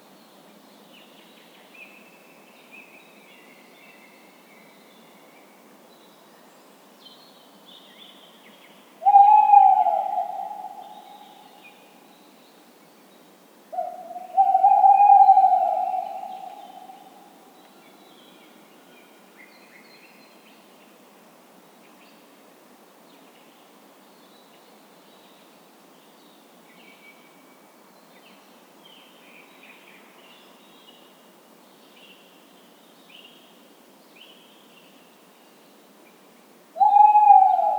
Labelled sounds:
Tawny Owl (Strix aluco)
- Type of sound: song